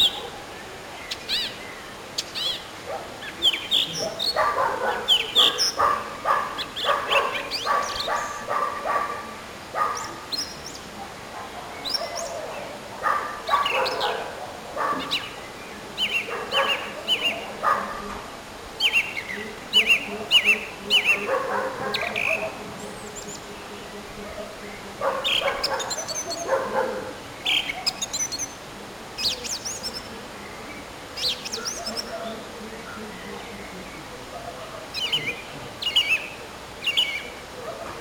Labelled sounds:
Song Thrush (Turdus philomelos)
- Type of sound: song